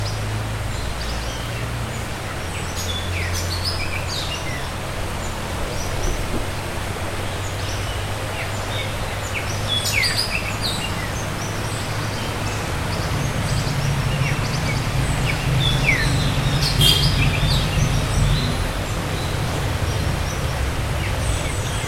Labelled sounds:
Olivaceous Saltator (Saltator olivascens)
- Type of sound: song
- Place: Distracción, La Guajira, Colombia
- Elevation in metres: 220
- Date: 2016-06-29 08:00
- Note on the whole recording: One male seen and heard singing in a exposed perch in a isolated tree in a pasture. Recording distance was 10 meters